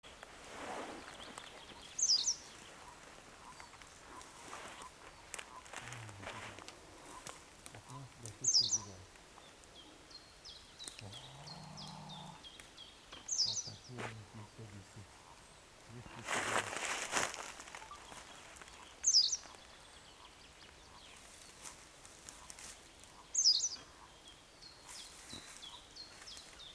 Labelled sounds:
White Wagtail (Motacilla alba)
- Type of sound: call
- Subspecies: alba
- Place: Kilemarskiy Rayon, Mari El Republic, Russian Federation
- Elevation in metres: 80
- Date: 2018-05-04 16:00